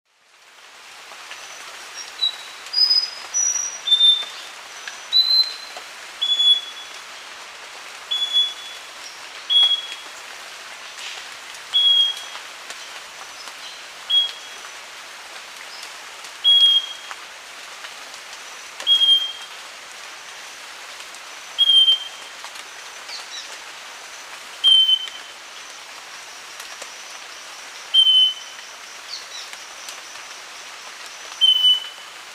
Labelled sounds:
Southern Nightingale-Wren (Microcerculus marginatus)
- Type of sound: song
- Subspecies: marginatus
- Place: Pastaza: Kapawi area, left bank Río Pastaza, Ecuador
- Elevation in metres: 250